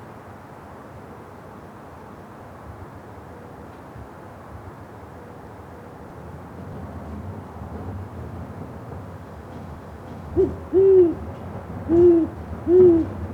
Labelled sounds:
Great Horned Owl (Bubo virginianus)
- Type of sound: song